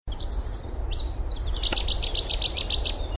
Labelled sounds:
Cetti's Warbler (Cettia cetti)
- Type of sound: song
- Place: Margem do Rio Minho, Vila Nova de Cerveira, Viana do Castelo, Portugal
- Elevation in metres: 10
- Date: 2018-04-21 09:11